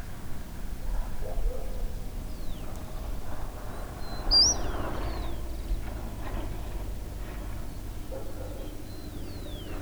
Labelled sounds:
Curve-billed Tinamou (Nothoprocta curvirostris)
- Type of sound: song
- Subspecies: curvirostris
- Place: Calacali, 1.5Km desde la "Y a Moraspungo, Hacienda grande Amarilla, Ecuador
- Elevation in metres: 3000
- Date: 2023-08-10 17:23